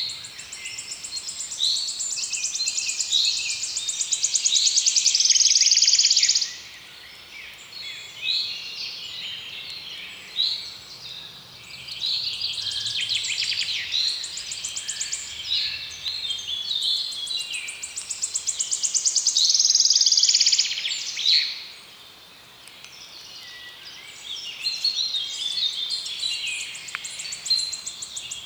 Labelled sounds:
Wood Warbler (Phylloscopus sibilatrix)
- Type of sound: song